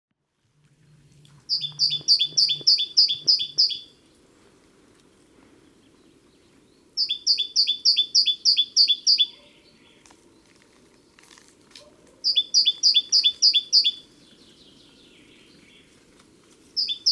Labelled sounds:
Great Tit (Parus major)
- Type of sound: song
- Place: Stange, Hedmark, Norway
- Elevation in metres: 150
- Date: 2020-03-29 12:15